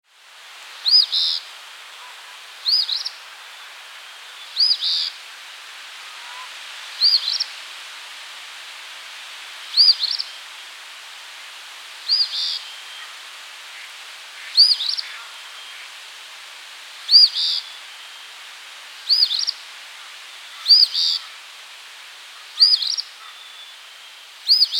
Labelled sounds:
Eastern Phoebe (Sayornis phoebe)
- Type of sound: song
- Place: Powderhorn Park, Minneapolis, Hennepin, Minnesota, United States
- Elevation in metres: 250
- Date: 2012-04-15 06:13
- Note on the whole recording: Singing just before dawn from a small hawthorn tree in urban park. Very windy morning